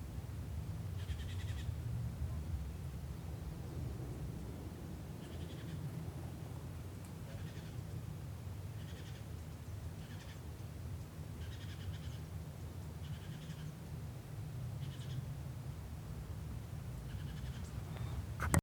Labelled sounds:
Oak Titmouse (Baeolophus inornatus)
- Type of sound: song